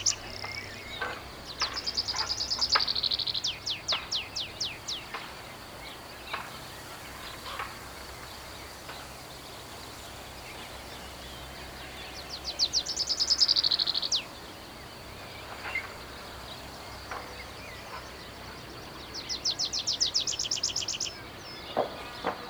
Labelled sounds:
Tree Pipit (Anthus trivialis)
- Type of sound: song